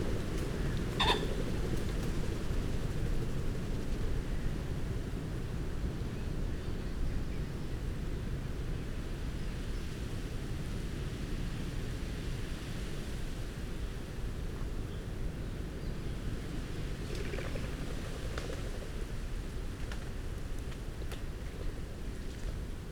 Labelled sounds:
Common Pheasant (Phasianus colchicus)
- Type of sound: call